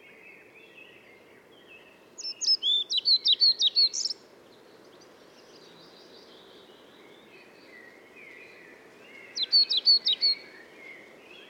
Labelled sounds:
European Pied Flycatcher (Ficedula hypoleuca)
- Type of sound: song